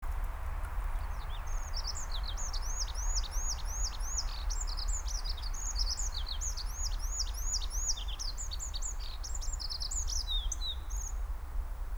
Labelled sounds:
Olive-backed Pipit (Anthus hodgsoni)
- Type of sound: song
- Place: Noyabrsk, Gorod Noyabr'sk, Yamalo-Nenetskiy, Russian Federation
- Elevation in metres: 100
- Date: 2018-05-28 08:00